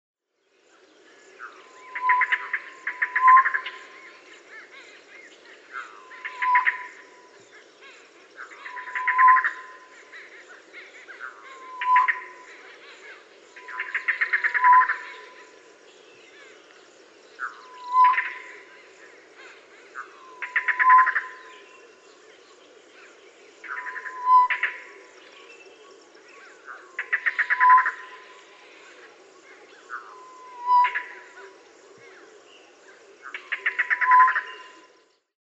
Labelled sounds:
Swamp Boubou (Laniarius bicolor)
- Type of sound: song
- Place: Shakawe River Lodge area, Botswana
- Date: 2016-11-20 17:00
- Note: duet